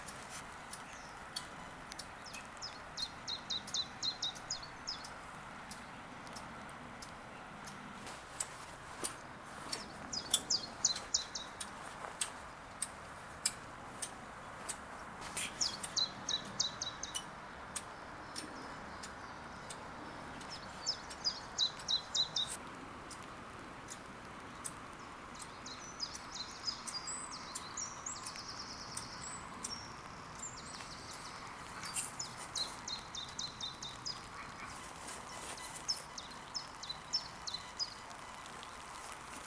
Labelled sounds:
Common Chiffchaff (Phylloscopus collybita)
- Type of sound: song
- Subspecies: collybita
- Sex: male
- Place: Amsterdam, Amsterdam, Noord-Holland, Netherlands
- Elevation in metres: 0
- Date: 2024-03-22 14:00
- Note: Probably mixed singer (Dutch term). Bird was able to produce normal song aswell. Audio heavely modified (highpass, normalize and noise reductuin) due to constant backgroundnoise